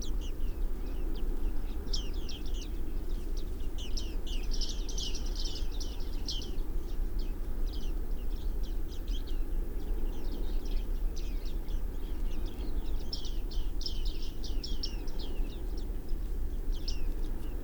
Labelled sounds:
Bearded Reedling (Panurus biarmicus)
- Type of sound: call